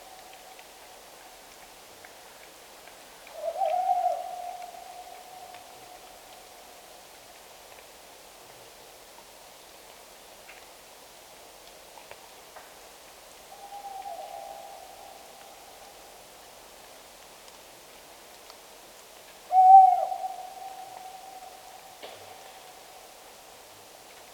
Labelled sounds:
Tawny Owl (Strix aluco)
- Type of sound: song